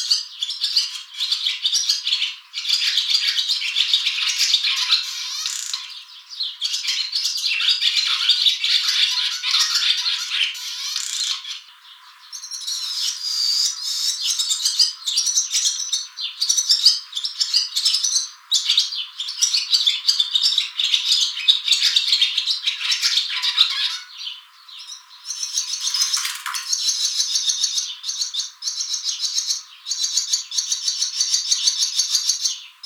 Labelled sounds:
Barn Swallow (Hirundo rustica)